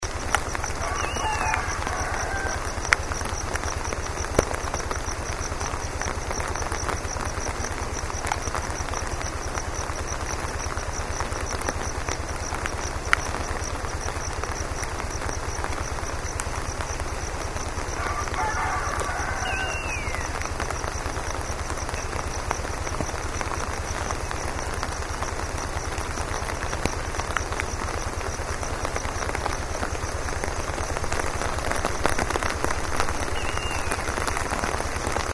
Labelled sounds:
Great Eared Nightjar (Lyncornis macrotis)
- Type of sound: song
- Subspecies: macropterus
- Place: Tambun, Dumoga Bone National Park, Sulawesi, Indonesia
- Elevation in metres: 100
- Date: 2011-08-18 05:50
- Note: [heavy rain ruined this recording]